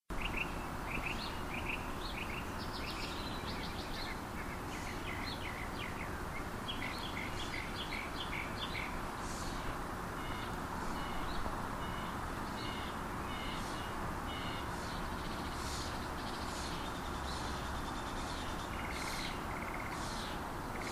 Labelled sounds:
Northern Mockingbird (Mimus polyglottos)
- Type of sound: song
- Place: Yard, Croton, New York, United States
- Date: 2012-06-01 09:30